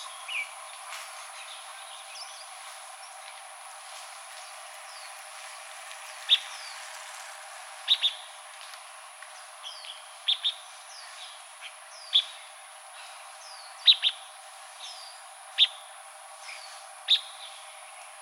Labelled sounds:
Red-whiskered Bulbul (Pycnonotus jocosus)
- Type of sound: call